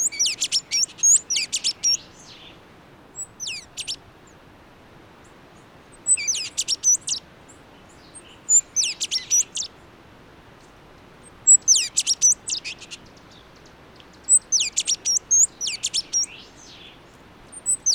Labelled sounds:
Cochabamba Mountain Finch (Poospiza garleppi)